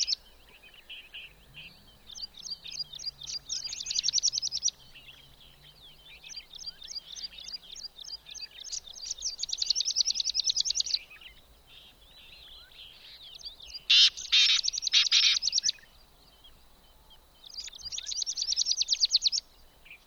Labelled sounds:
Black Francolin (Francolinus francolinus)
- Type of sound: call